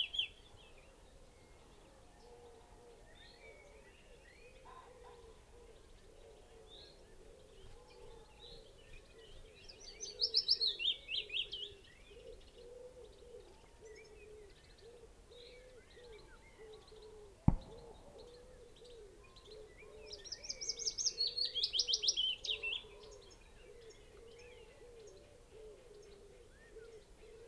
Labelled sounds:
Willow Warbler (Phylloscopus trochilus)
- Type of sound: song